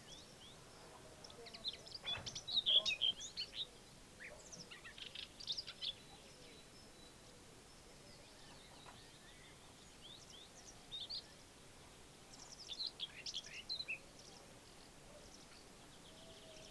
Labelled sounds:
Common Whitethroat (Curruca communis)